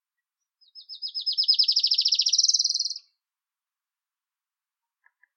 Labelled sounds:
Adelaide's Warbler (Setophaga adelaidae)
- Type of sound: song
- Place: Guánica State Forest, Guánica, Puerto Rico
- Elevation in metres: 190
- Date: 2016-03-12 16:00